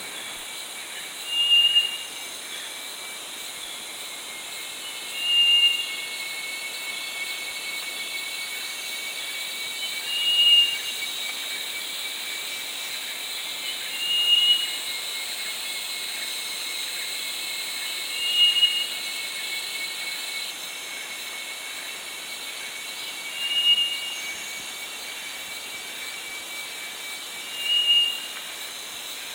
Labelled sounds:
Rufous-winged Philentoma (Philentoma pyrhoptera)
- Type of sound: song
- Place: Sandakan District (near Sandakan), Bahagian Sandakan, Sabah, Malaysia
- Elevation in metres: 60
- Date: 1982-12-05 11:00